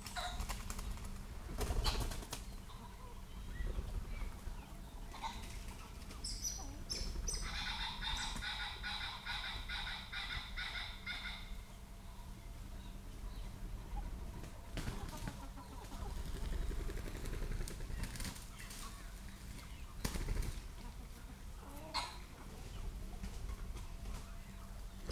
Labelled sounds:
Common Pheasant (Phasianus colchicus)